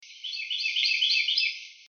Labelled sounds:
Carolina Wren (Thryothorus ludovicianus)
- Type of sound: song
- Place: Delicias (near San Pedro Garza García), San Pedro Garza García, Nuevo León, Mexico
- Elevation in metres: 1300
- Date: 2021-06-16 06:49